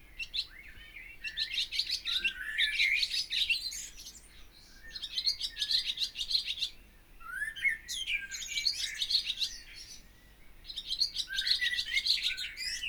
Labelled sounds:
Barn Swallow (Hirundo rustica)
- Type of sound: song